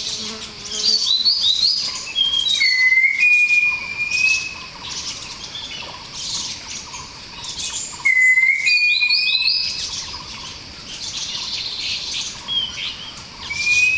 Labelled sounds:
Marbled Wren-Babbler (Turdinus marmoratus)
- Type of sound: song